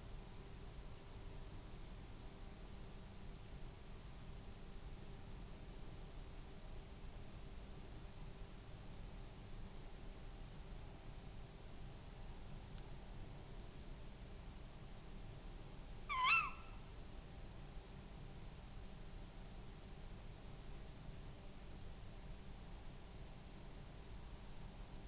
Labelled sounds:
Tawny Owl (Strix aluco)